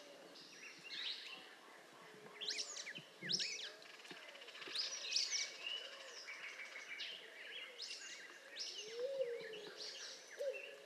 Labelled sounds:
Red-billed Pigeon (Patagioenas flavirostris)
- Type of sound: song